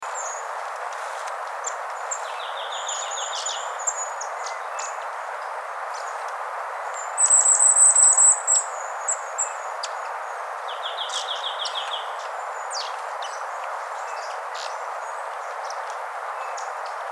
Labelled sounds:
Yellow-browed Tit (Sylviparus modestus)
- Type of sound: song
- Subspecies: modestus
- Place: Mishmi Hills nr Muyudia Pass, Arunachal Pradesh, India
- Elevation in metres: 2600
- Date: 2013-04-08 16:28
- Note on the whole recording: The high-pitched, goldcrest-like notes are made by the tit. Same bird(s) as on XC158065